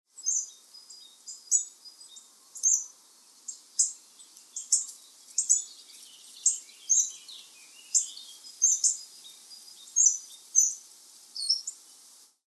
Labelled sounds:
Hawfinch (Coccothraustes coccothraustes)
- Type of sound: call, flight call
- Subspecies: coccothraustes
- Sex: male
- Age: adult
- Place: Trebišov, Košický kraj, Slovakia
- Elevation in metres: 110
- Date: 2019-04-15 14:00